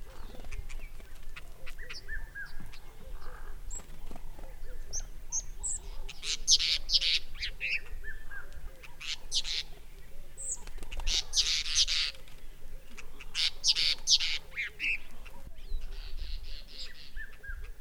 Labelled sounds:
Southern Black Tit (Melaniparus niger)
- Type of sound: call